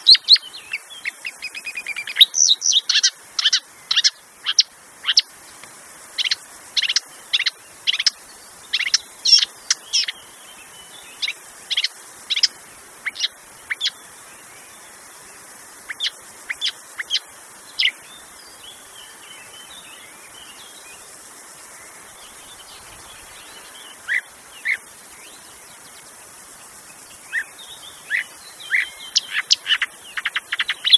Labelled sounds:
Marsh Warbler (Acrocephalus palustris)
- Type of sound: song